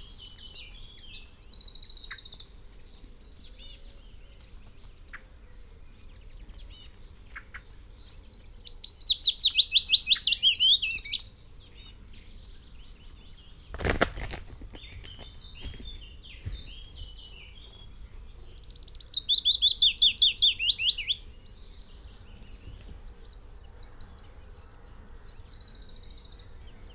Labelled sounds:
Willow Warbler (Phylloscopus trochilus)
- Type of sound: song